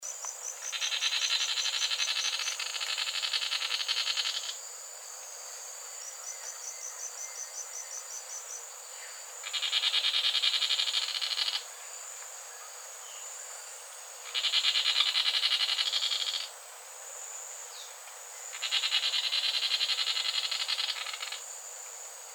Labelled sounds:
White-bellied Spinetail (Mazaria propinqua)
- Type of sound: call?
- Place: River island above Sacha Lodge, Rio Napo, Orellana, Ecuador
- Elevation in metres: 250
- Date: 2009-07-06 11:20